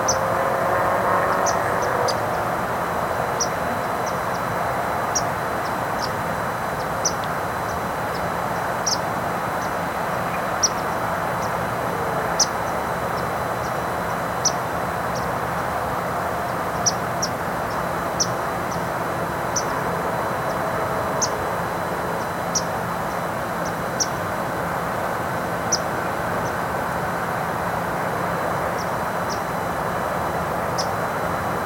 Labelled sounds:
Swamp Sparrow (Melospiza georgiana)
- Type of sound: call